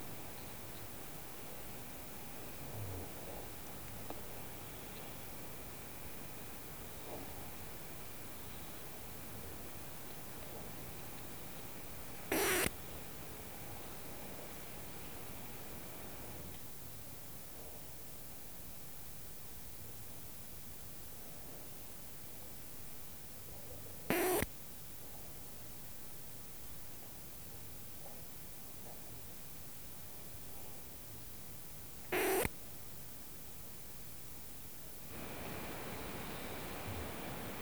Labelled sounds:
Poecilimon lodosi
- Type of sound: calling song
- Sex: male
- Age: adult
- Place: Manisa, Sipil Dagh Milli Parki (ca. 5 km südl. Manisa) (27° 26' E, 38° 33' N), elev. 1200 m, coll. K.-G. Heller, location: loc_HEL00003, Turkey
- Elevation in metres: 1200
- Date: 2000-06-14
- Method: studio recording
- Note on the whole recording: original filename: POLO0002.wav, Aussteuerung unterschiedlich, 1 kHz Hochpass